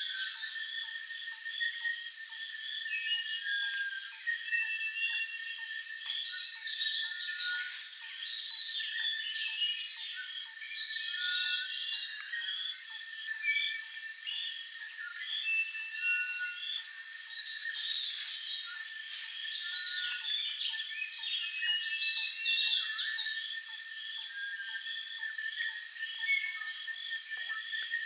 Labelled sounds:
Green Crombec (Sylvietta virens)
- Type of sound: song